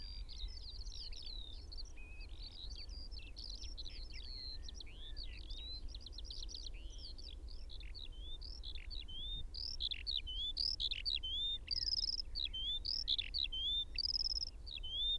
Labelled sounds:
Eurasian Skylark (Alauda arvensis)
- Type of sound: song
- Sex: male
- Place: Ryedale District (near West Heslerton), North Yorkshire, England, United Kingdom
- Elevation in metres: 160
- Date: 2015-06-04 07:44